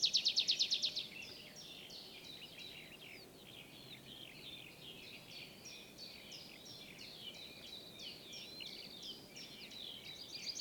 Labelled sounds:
Tree Pipit (Anthus trivialis)
- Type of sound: song